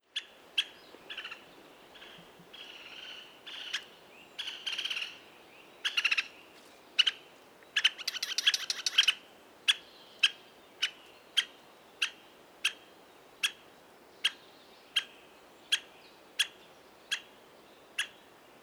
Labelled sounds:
White-backed Woodpecker (Dendrocopos leucotos)
- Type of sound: call, duet
- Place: Väänikvere, Tartu, Tartu County, Estonia
- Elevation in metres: 60
- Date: 2022-04-13 09:30